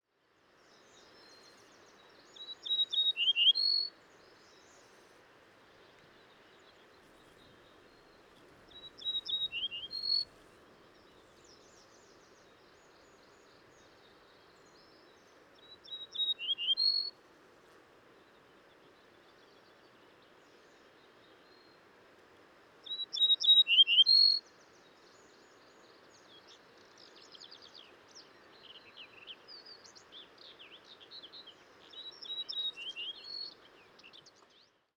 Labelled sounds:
Ortolan Bunting (Emberiza hortulana)
- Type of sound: song
- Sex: male
- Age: adult
- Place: Plataforma de Gredos (near Guisando), Ávila, Castilla y León, Spain
- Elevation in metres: 1800
- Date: 2022-05-23 15:00
- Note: Bird perched on a stone. Habitat: mountain 1800 m